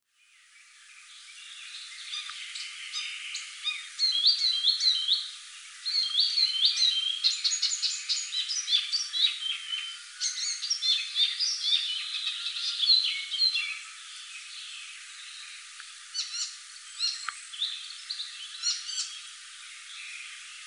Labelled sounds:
Icterine Warbler (Hippolais icterina)
- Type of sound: imitation, song
- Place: Siikalahti, Parikkala, South Karelia, Finland
- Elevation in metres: 70
- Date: 2014-06-05 06:48